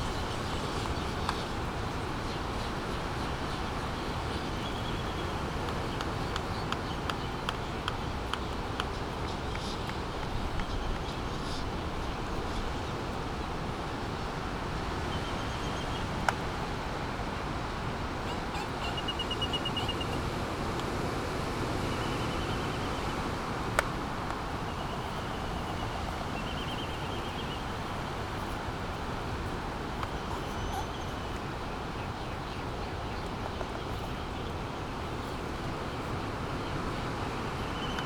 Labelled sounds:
Laysan Albatross (Phoebastria immutabilis)
- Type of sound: display